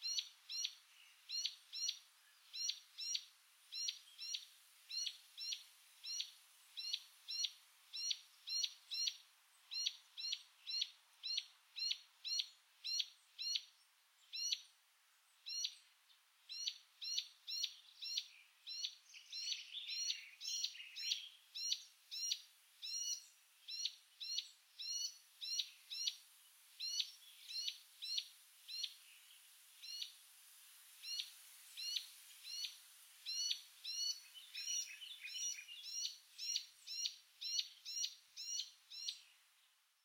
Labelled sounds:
Grey-backed Camaroptera (Camaroptera brevicaudata)
- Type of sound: song